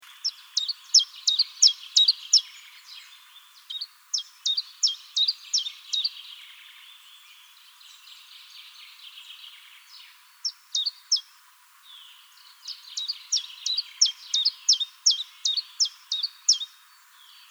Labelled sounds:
Common Chiffchaff (Phylloscopus collybita)
- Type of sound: song
- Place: Naturpark Stromberg-Heuchelberg, Baden-Württemberg, Germany
- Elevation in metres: 380
- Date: 2014-03-13
- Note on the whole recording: This years' first singing chiffchaff in this area. Noon